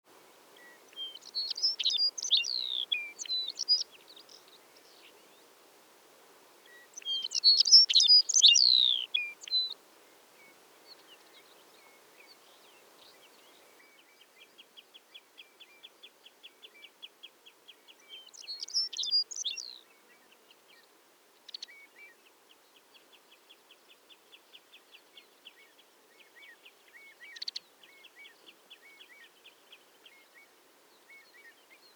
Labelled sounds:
Lapland Longspur (Calcarius lapponicus)
- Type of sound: call, song
- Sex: male
- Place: Stekenjokk, Lappland, Sweden
- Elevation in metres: 800
- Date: 2011-06-19 11:07